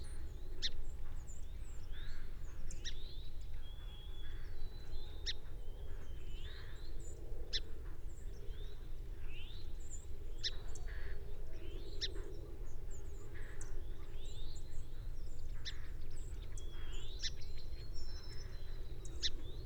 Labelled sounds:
Song Sparrow (Melospiza melodia)
- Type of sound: call
- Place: Oxford, Lafayette County, Mississippi, United States
- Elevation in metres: 90
- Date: 2014-11-21 06:30